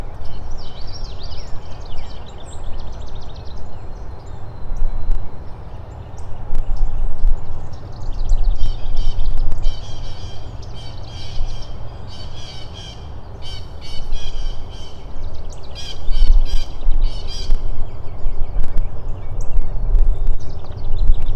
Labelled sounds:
House Wren (Troglodytes aedon)
- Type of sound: song, tune-up/sub
- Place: Red River National Wildlife Refuge- Headquarters Unit, Bossier Parish, Louisiana, United States
- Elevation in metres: 50
- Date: 2015-04-11 07:27